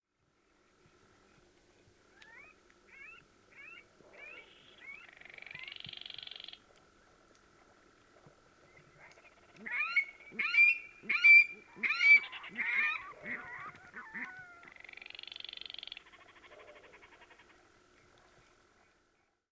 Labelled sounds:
Brown-cheeked Rail (Rallus indicus)
- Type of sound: call
- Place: Muraviovka Park, Russian Federation
- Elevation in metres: 120
- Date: 2016-05-21 21:39